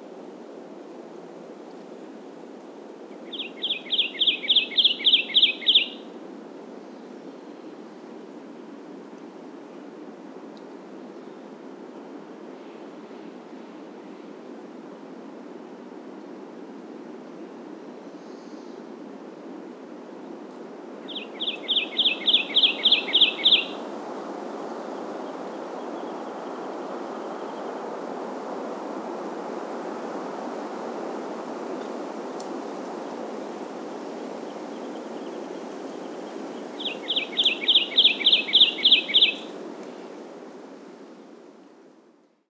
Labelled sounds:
Kentucky Warbler (Geothlypis formosa)
- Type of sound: song